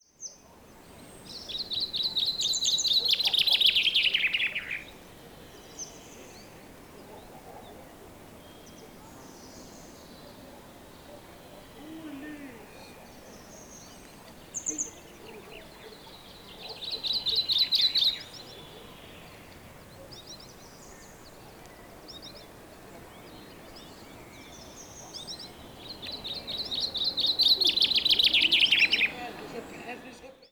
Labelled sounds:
Common Chaffinch (Fringilla coelebs)
- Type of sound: song
- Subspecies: moreletti
- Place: Azores, Portugal
- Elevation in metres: 550
- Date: 2015-07-06 20:00
- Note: Singing from the ground